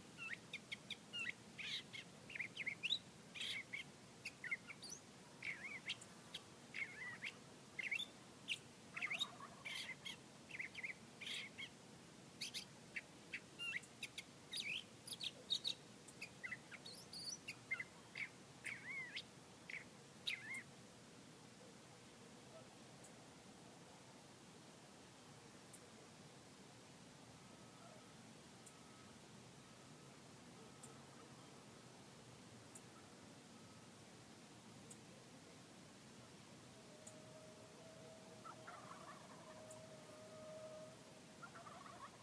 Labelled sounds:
California Thrasher (Toxostoma redivivum)
- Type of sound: song